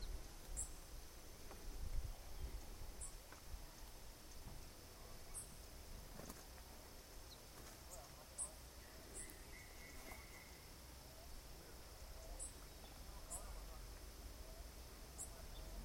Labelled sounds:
Cuban Bullfinch (Melopyrrha nigra)
- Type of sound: call
- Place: Bermejas, E of Playa Giron, Cienfuegos, Cuba
- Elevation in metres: 4
- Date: 2010-12-10 08:14
- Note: calls from 1-2 feeding birds